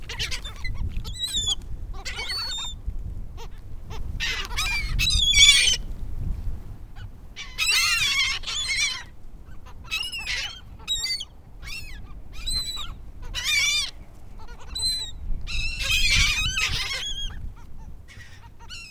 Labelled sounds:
Laughing Gull (Leucophaeus atricilla)
- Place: Port Lavaca, Calhoun County, Texas, United States
- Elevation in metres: 0
- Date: 2021-11-08 16:30